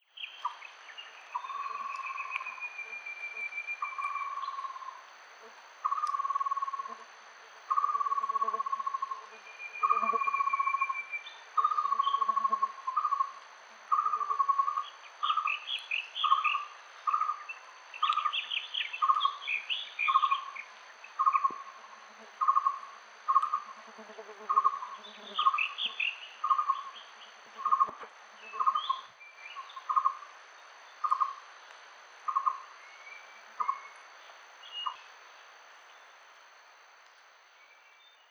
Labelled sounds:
Blue-throated Barbet (Psilopogon asiaticus)
- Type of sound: song
- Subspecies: davisoni
- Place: Nam Kat Yorla Pa (waterfall road), Oudomxay, Laos
- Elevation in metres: 800
- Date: 2020-06-15 07:00